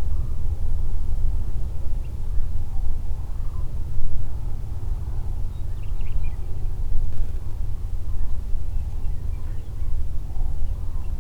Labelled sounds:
Western Meadowlark (Sturnella neglecta)
- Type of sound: song